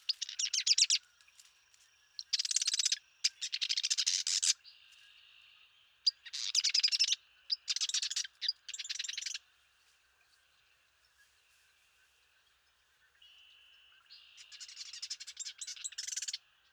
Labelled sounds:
Marsh Wren (Cistothorus palustris)
- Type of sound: song